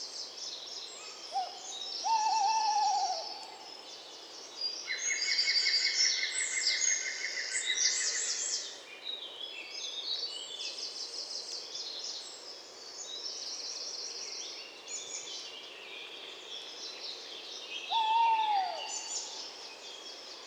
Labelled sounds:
Tawny Owl (Strix aluco)
- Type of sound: song